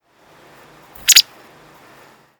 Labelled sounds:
White Wagtail (Motacilla alba)
- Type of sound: call, flight call
- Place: Genova, Città Metropolitana di Genova, Liguria, Italy
- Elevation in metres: 10
- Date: 2021-01-10 10:07